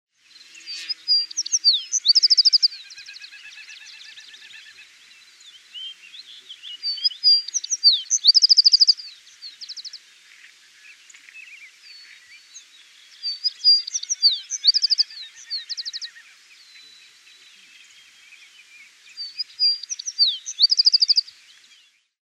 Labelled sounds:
American Tree Sparrow (Spizelloides arborea)
- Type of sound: song
- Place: Kougarok road, Nome, Alaska, United States
- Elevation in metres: 40
- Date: 2016-05-31 09:30